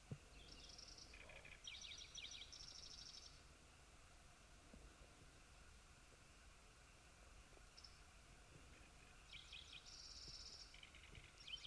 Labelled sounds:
Swinhoe's Rail (Coturnicops exquisitus)
- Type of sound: song